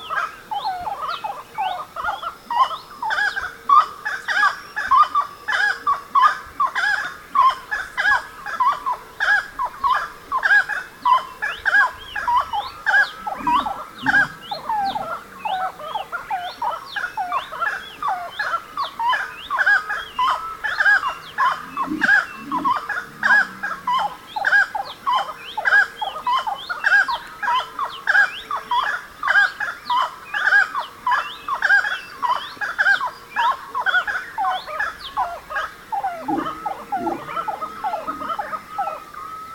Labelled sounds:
Grey-cowled Wood Rail (Aramides cajaneus)
- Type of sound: call